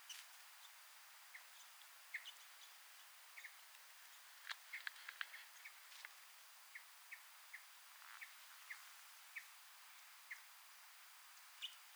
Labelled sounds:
Red Crossbill (Loxia curvirostra)